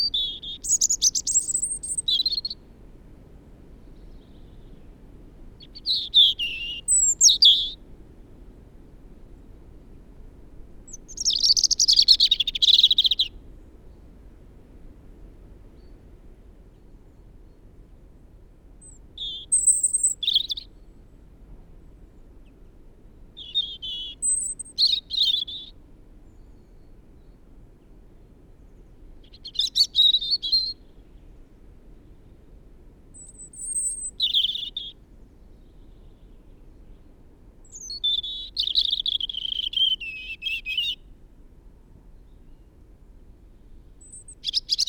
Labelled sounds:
European Robin (Erithacus rubecula)
- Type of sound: song
- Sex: male
- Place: Ryedale District (near West Lutton), North Yorkshire, England, United Kingdom
- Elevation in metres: 100
- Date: 2014-02-16 08:13
- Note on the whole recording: Robin song ... not filtered ... parabolic ... windy background